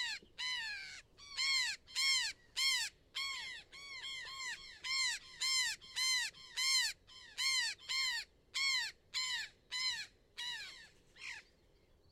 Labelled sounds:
Brown Jay (Psilorhinus morio)
- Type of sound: call